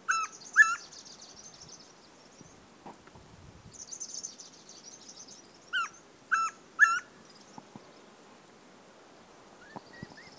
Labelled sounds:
Tawny Antpitta (Grallaria quitensis)
- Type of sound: song